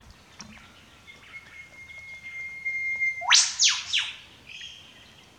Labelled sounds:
Eastern Whipbird (Psophodes olivaceus)
- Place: Tidbinbilla sanctuary, Australian Capital Territory, Australia
- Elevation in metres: 750
- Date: 2020-09-12 09:23